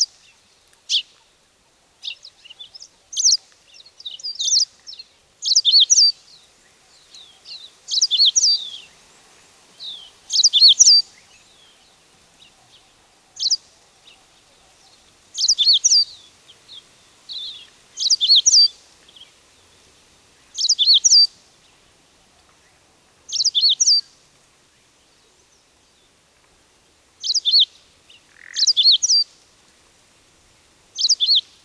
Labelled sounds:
Yellow-fronted Canary (Crithagra mozambica)